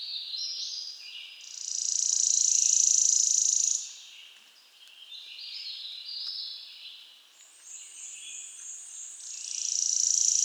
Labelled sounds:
Worm-eating Warbler (Helmitheros vermivorum)
- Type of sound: song